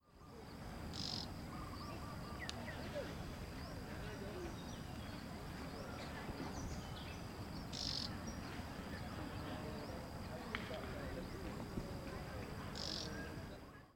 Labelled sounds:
Taiga Flycatcher (Ficedula albicilla)
- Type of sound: call
- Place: Angkora Wat, Siem Reap, Cambodia
- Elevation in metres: 40
- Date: 2019-12-15 06:30
- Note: Calling from tree in grounds